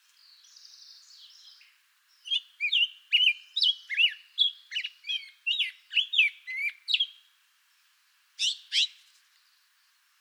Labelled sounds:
Black-headed Grosbeak (Pheucticus melanocephalus)
- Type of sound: song